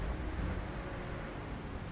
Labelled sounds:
Common Blackbird (Turdus merula)
- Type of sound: call, flight call
- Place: Plévin, Côtes-d'Armor, Bretagne, France
- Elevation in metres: 190
- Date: 2019-08-16 07:00